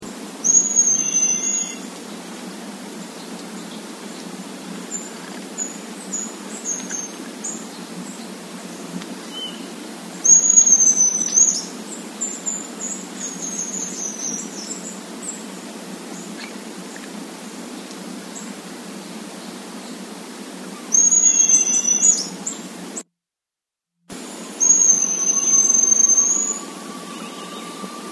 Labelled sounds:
Hazel-fronted Pygmy Tyrant (Pseudotriccus simplex)
- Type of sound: call
- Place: Old rd Cochabamba - V. Tunari, Camp 3; Carrasco NP, Cochabamba, Bolivia
- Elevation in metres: 1500
- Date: 1996-07-17 6:35
- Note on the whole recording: Two intervals were removed